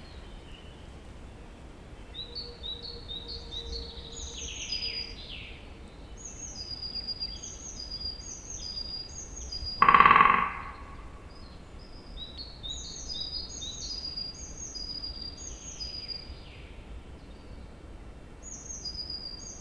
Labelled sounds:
Great Spotted Woodpecker (Dendrocopos major)
- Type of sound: drumming